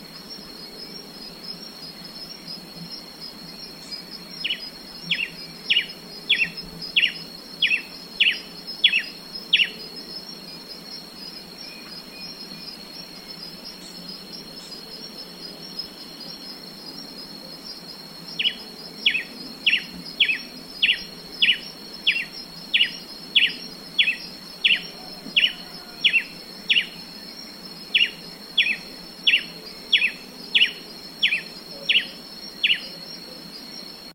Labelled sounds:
Ruby-crowned Tanager (Tachyphonus coronatus)
- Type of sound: dawn song